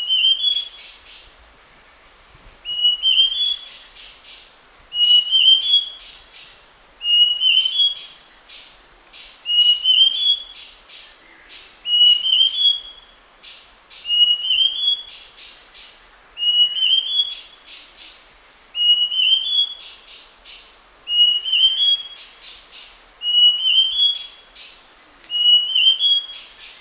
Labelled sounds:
Large Niltava (Niltava grandis)